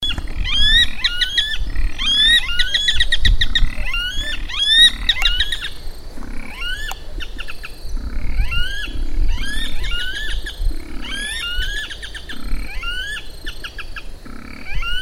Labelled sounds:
Blackish Rail (Pardirallus nigricans)
- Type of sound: song
- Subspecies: nigricans
- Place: Bonfinopolis, GO, Brazil
- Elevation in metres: 800
- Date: 2015-06-20 09:00